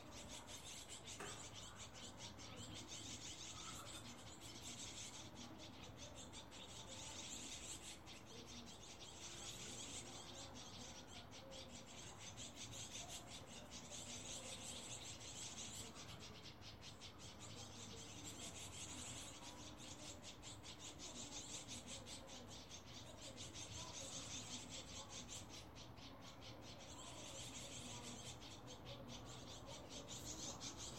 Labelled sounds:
Red-billed Firefinch (Lagonosticta senegala)
- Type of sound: song
- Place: Nairobi, Nairobi County, Kenya
- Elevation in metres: 1800
- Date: 2017-06-19 14:55
- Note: About 5 finches - male and female - chattering in a bush